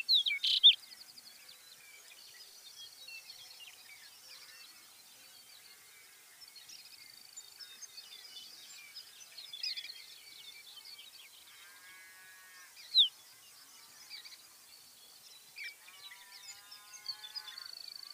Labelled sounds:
Chestnut-collared Longspur (Calcarius ornatus)